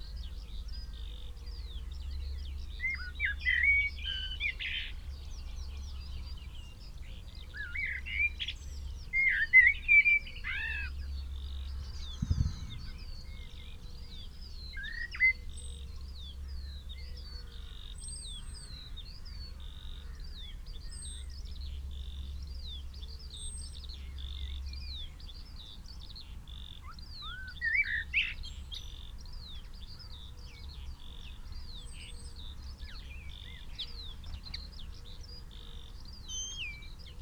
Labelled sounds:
Common Blackbird (Turdus merula)